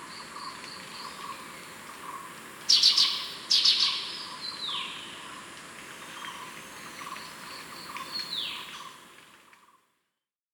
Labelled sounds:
Sultan Tit (Melanochlora sultanea)
- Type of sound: call